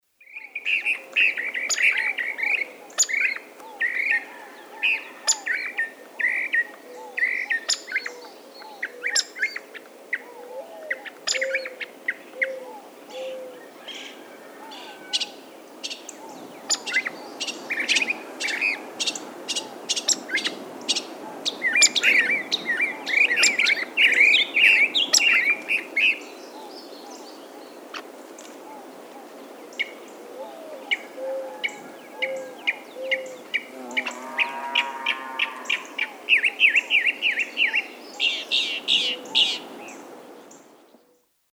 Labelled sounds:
Groove-billed Ani (Crotophaga sulcirostris)
- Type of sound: call, flight call
- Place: Edinburg, Hidalgo, Texas, United States
- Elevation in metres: 20
- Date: 2017-04-28 07:30
- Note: Natural vocalizations from a single bird that had been foraging near the ground at the edge of a dense patch of shrubs amid S Texas brushland. At 0:28, the quiet flight calls can be heard